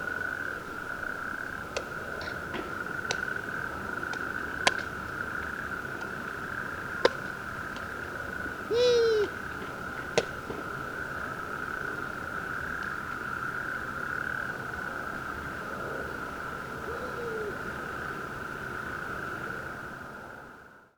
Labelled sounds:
Long-eared Owl (Asio otus)